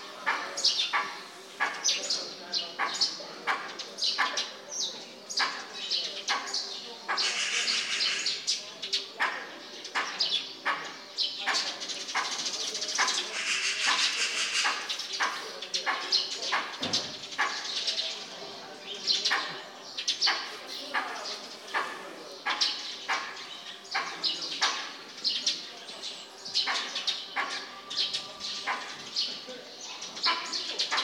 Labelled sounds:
Brown Eared Pheasant (Crossoptilon mantchuricum)
- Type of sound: call